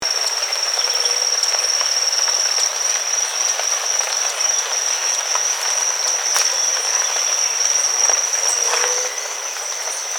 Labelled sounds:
Esmeraldas Woodstar (Chaetocercus berlepschi)
- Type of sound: call
- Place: Ayampe, Manabi, Ecuador
- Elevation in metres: 50
- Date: 2008-01-16 07:10
- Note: calls from an adult male visitng a patch of flowers